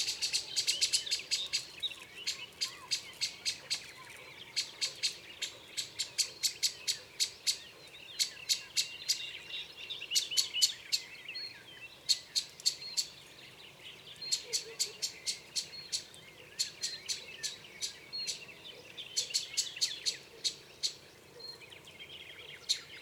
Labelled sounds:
Common Blackbird (Turdus merula)
- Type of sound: evening alarm